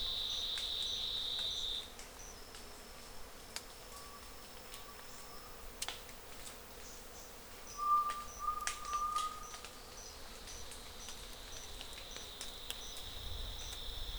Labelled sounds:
Undulated Tinamou (Crypturellus undulatus)
- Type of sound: song